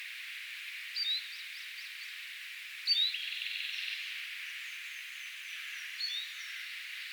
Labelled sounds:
Eurasian Siskin (Spinus spinus)
- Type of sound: call
- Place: Baikal Ringing Station, Tankhoy, Irkutsk, Russian Federation
- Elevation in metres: 440
- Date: 2018-06-04 05:37